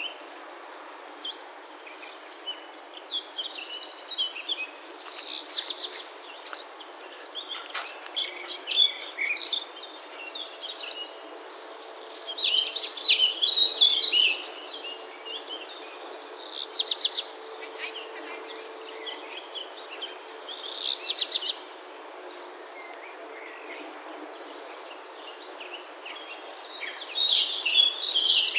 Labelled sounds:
Black Redstart (Phoenicurus ochruros)
- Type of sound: song